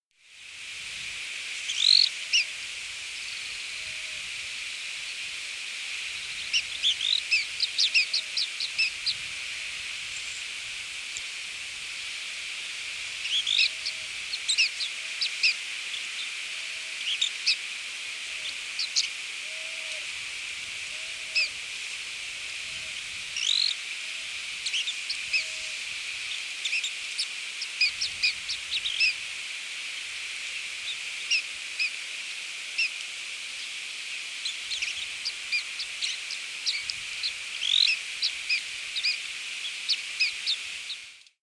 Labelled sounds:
Yellow-billed Tit-Tyrant (Anairetes flavirostris)
- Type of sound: song
- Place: Chivay area, Peru
- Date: 2009-08-05 06:30
- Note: ID certainty 100%. (Archiv. tape 548 side A track 90 seq. A)